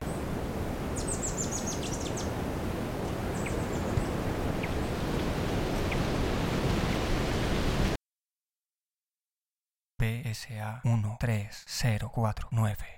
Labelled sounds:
Tyrian Metaltail (Metallura tyrianthina)
- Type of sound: song
- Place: SFF Iguaque, Chiquiza, Boyacá, Colombia
- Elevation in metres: 2700
- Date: 2002-07-27